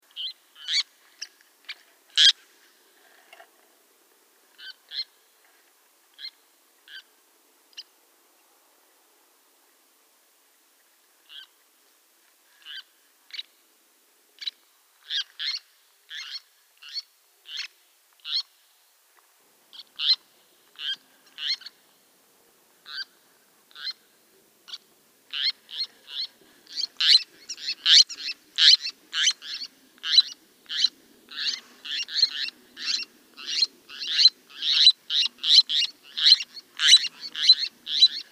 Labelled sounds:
Least Tern (Sternula antillarum)
- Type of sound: alarm call, call
- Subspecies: browni
- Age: adult
- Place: El Golfo de Santa Clara, Sonora, Mexico
- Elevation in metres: 0
- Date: 2021-05-21 15:27
- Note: perhaps near a colony behind the beach, calls from flying and hovering birds seemingly nervous about my presence, so I went around